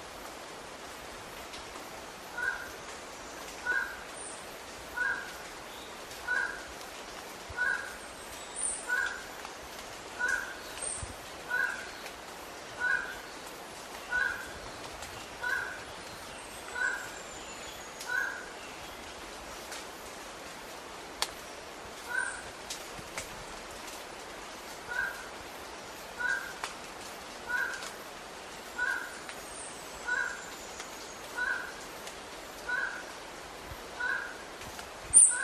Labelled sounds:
Highland Tinamou (Nothocercus bonapartei)
- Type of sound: song